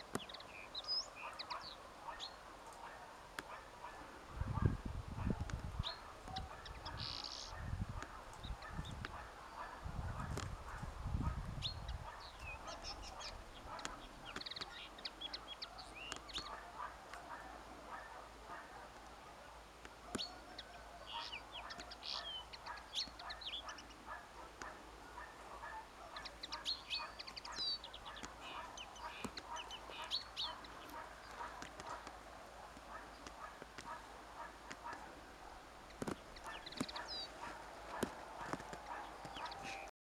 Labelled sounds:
European Goldfinch (Carduelis carduelis)